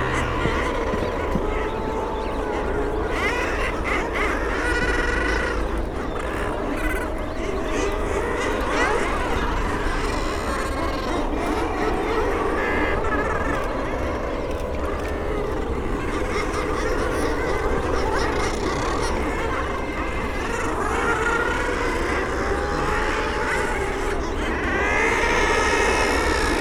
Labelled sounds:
Common Murre (Uria aalge)